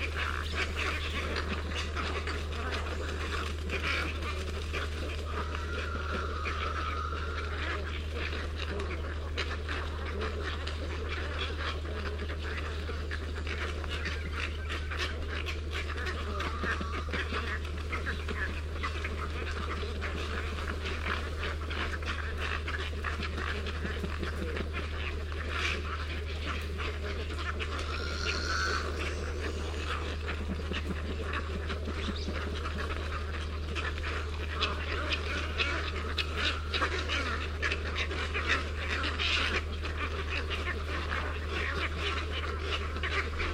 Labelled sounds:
Western Cattle Egret (Bubulcus ibis)
- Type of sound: call